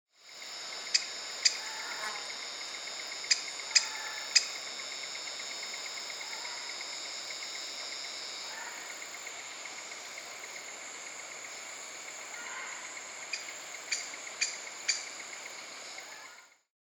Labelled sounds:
Helmeted Pygmy Tyrant (Lophotriccus galeatus)
- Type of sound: call
- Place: Mozeskreek area, W Suriname, Suriname
- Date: 2014-03-12 10:30